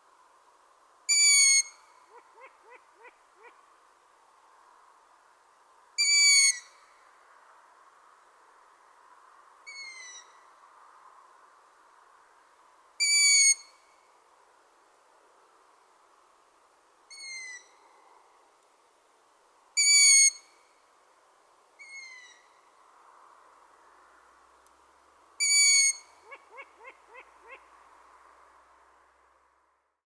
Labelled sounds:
Long-eared Owl (Asio otus)
- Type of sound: begging call